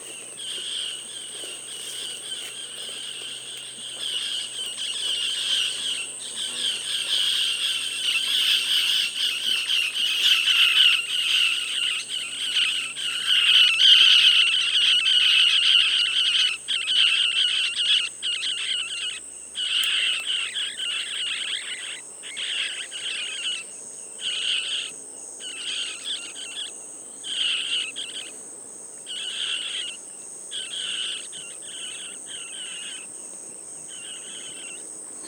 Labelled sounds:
Scarlet-shouldered Parrotlet (Touit huetii)
- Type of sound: flight call
- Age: adult
- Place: Machadinho d'Oeste, Rondônia, Brazil
- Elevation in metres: 120
- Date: 2023-09-23 15:00